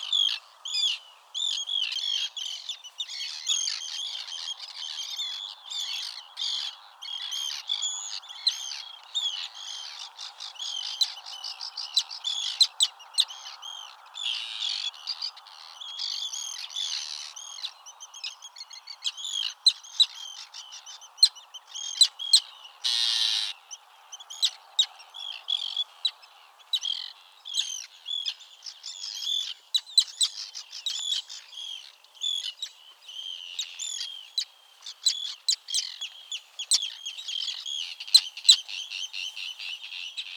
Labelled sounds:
Arctic Tern (Sterna paradisaea)
- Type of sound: call
- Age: juvenile
- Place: Skagafjörður, Northwestern Region, Iceland
- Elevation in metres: 10
- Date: 2018-07-26 10:00